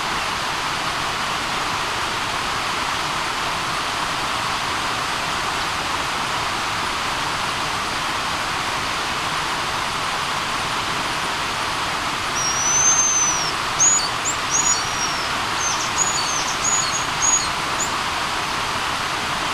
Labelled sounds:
Maroon-belted Chat-Tyrant (Ochthoeca thoracica)
- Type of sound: song